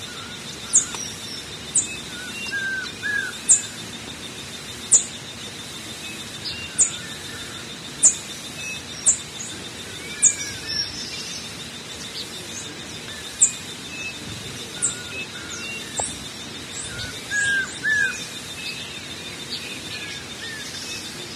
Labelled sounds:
Pale-headed Brushfinch (Atlapetes pallidiceps)
- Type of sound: call